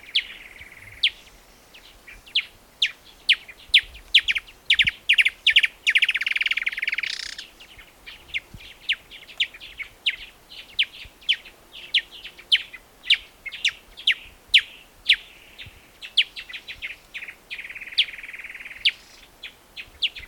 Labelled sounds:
Common Bush Tanager (Chlorospingus flavopectus)
- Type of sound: song